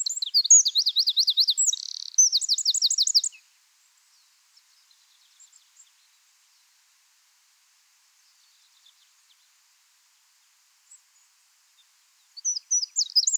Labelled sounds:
Eurasian Wren (Troglodytes troglodytes)
- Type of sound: song